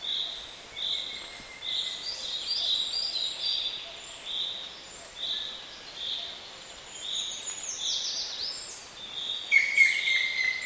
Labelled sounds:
Grey-headed Woodpecker (Picus canus)
- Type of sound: song